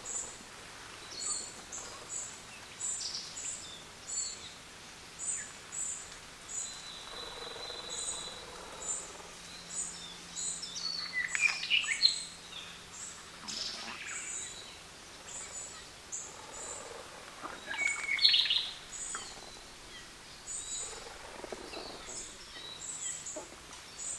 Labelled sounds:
Apapane (Himatione sanguinea)
- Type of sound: song